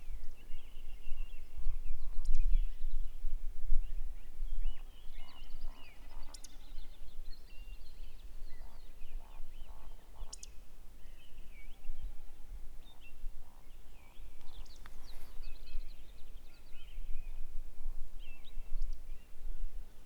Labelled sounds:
Eurasian Woodcock (Scolopax rusticola)
- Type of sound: song
- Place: Skyttorp-Knypplan area, Uppland, Sweden
- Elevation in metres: 70
- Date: 2020-04-24 05:00